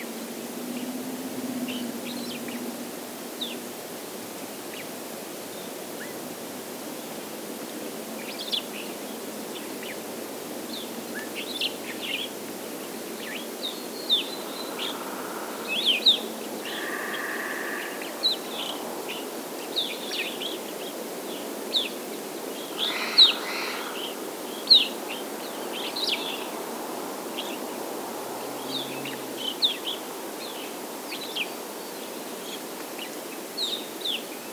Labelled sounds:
Evening Grosbeak (Hesperiphona vespertina)